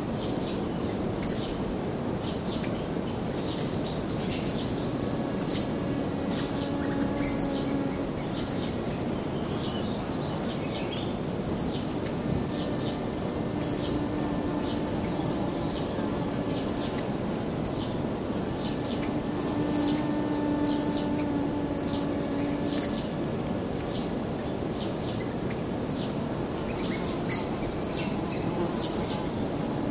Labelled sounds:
Common Bush Tanager (Chlorospingus flavopectus)